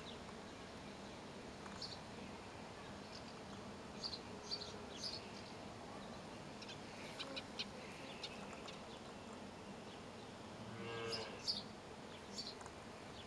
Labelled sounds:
House Sparrow (Passer domesticus)
- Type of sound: song